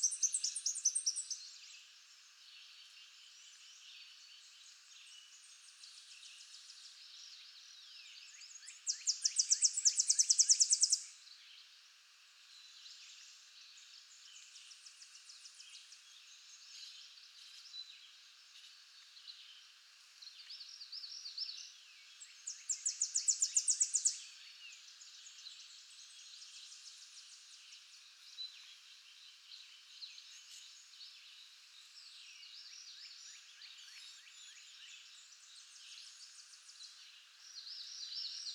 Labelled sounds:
Tennessee Warbler (Leiothlypis peregrina)